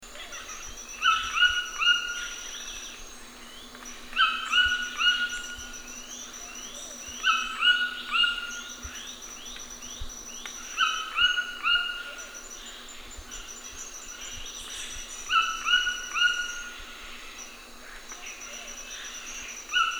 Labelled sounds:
White-throated Toucan (Ramphastos tucanus)
- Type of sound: song
- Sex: male
- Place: Apuí, State of Amazonas, Brazil
- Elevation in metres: 160
- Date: 2017-06-15 08:00